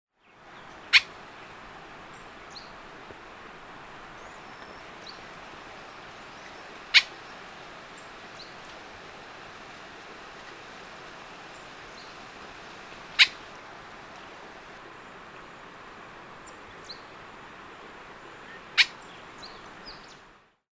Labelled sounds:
Giant Cowbird (Molothrus oryzivorus)
- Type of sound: call
- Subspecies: oryzivorus
- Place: Cristalino Jungle Lodge, MT, Brazil
- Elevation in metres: 200
- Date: 2011-08-16 15:10